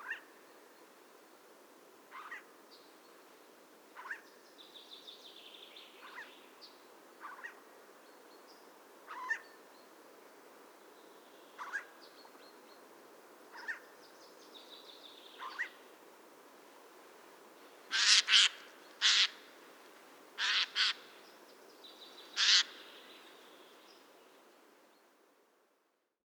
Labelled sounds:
Eurasian Jay (Garrulus glandarius)
- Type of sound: call